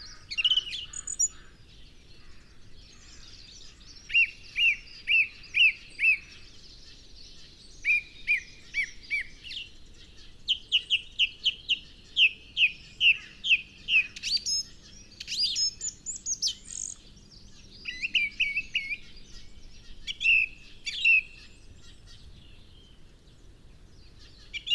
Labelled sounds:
Song Thrush (Turdus philomelos)
- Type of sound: song